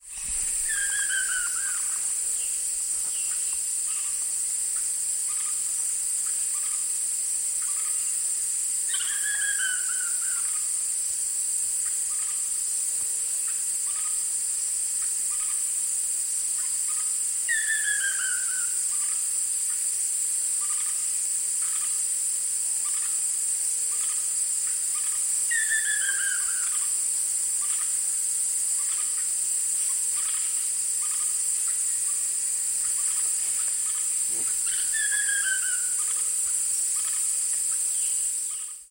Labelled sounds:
Rufous Twistwing (Cnipodectes superrufus)
- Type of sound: song
- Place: Tawamanu pruwinsya, Madre de Dios, Peru
- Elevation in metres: 280
- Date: 2018-08-04 10:00